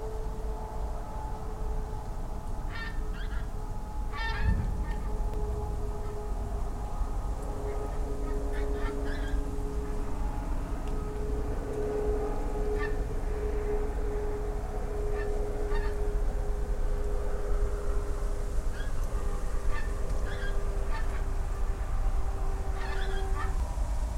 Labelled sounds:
Pink-footed Goose (Anser brachyrhynchus)
- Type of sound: nocturnal flight call